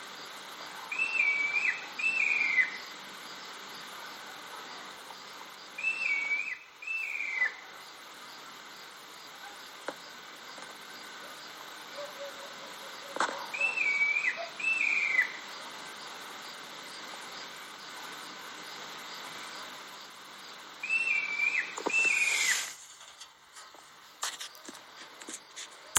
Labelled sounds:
Montane Nightjar (Caprimulgus poliocephalus)
- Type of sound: nocturnal flight call